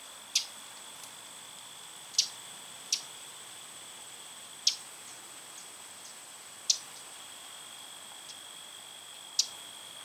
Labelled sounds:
Common Yellowthroat (Geothlypis trichas)
- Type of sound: call
- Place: Berthoud, Boulder County, Colorado, United States
- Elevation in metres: 1600
- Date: 2018-08-18 12:13